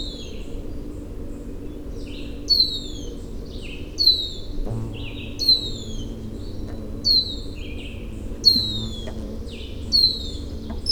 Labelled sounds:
Broad-winged Hawk (Buteo platypterus)